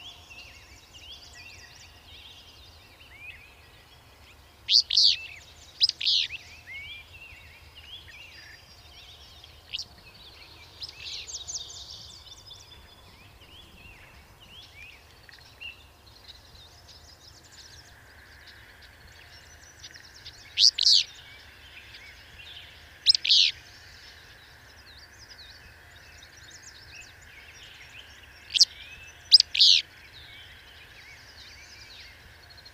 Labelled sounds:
Willow Flycatcher (Empidonax traillii)
- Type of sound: song